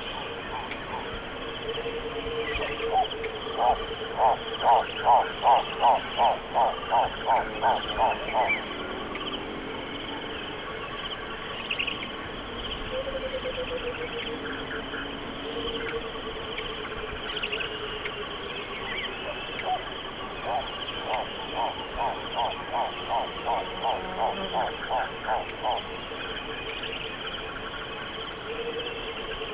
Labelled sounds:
Fischer's Turaco (Tauraco fischeri)
- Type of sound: song